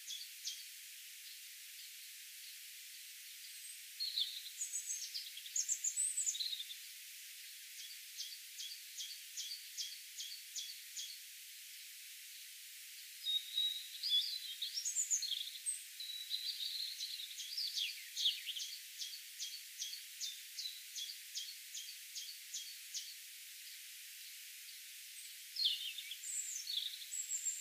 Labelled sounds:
European Robin (Erithacus rubecula)
- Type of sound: song